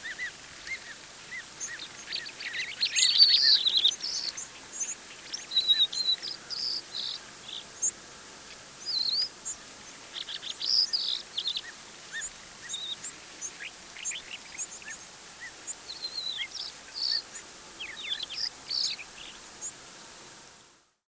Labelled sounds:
White-crowned Sparrow (Zonotrichia leucophrys)